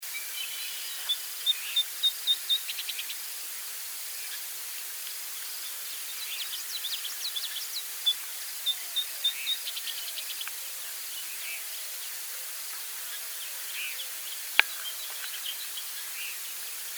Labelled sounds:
Abert's Towhee (Melozone aberti)
- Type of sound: song
- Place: San Pedro River National Conservation Area (San Pedro House), Cochise County, Arizona, United States
- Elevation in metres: 1200
- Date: 1990-07-10
- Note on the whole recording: Natural song from a bird in riparian brush along San Pedro River